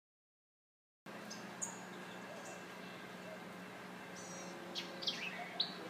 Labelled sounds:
White-eyed Vireo (Vireo griseus)
- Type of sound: song
- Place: Gran Parque San Nicolas, Mexico
- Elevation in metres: 500
- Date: 2017-03-08 09:30